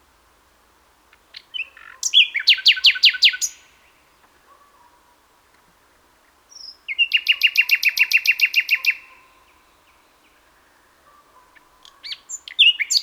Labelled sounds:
Common Nightingale (Luscinia megarhynchos)
- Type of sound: song